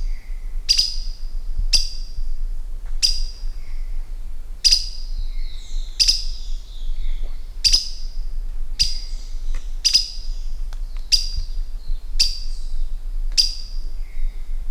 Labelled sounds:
Rufous-breasted Leaftosser (Sclerurus scansor)
- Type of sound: alarm call